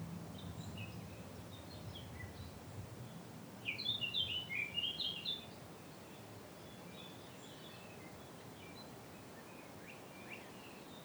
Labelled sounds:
Eurasian Blackcap (Sylvia atricapilla)
- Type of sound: song